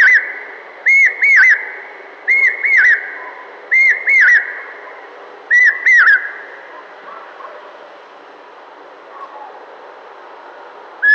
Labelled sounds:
Common Hawk-Cuckoo (Hierococcyx varius)
- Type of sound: song